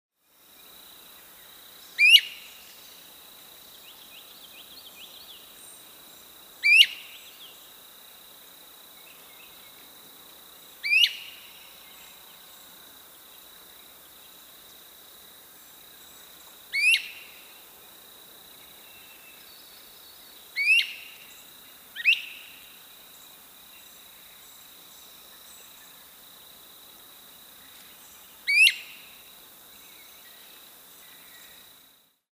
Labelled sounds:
Great Crested Flycatcher (Myiarchus crinitus)
- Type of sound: call
- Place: St. Sebastian River Preserve SP, Brevard County, Florida, United States
- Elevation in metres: 10
- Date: 2017-03-22 07:59